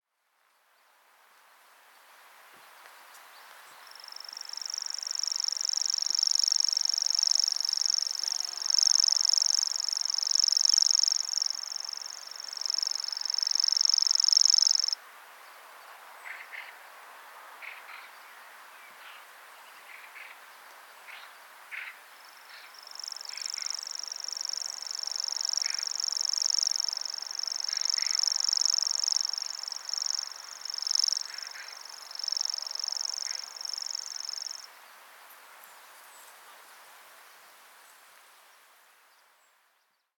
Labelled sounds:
Common Grasshopper Warbler (Locustella naevia)
- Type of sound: song
- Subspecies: straminea
- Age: adult
- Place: Balshoye Almatinskyi Ozera and further down to Almaty, Kazakhstan
- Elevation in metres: 2600
- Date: 2023-06-12 09:30